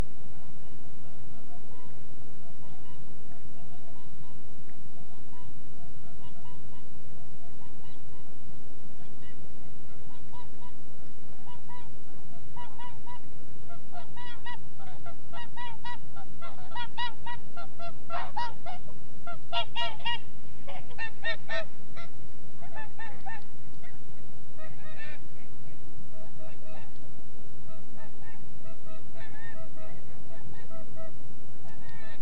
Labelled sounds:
Whooper Swan (Cygnus cygnus)
- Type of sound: nocturnal flight call
- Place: Carne, Wexford, County Wexford, Ireland
- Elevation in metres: 0
- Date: 2022-12-08 02:00